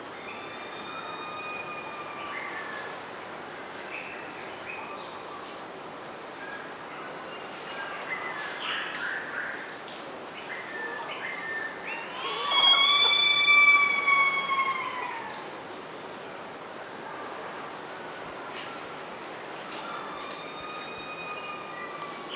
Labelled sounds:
Philippine Megapode (Megapodius cumingii)
- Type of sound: song